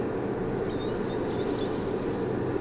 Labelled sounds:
Green Sandpiper (Tringa ochropus)
- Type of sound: nocturnal flight call
- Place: Grabels, Hérault, Occitanie, France
- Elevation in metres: 100
- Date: 2021-04-07 01:00
- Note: Je cherche du côté des limis mais pour l'instant je ne trouve pas de correspondance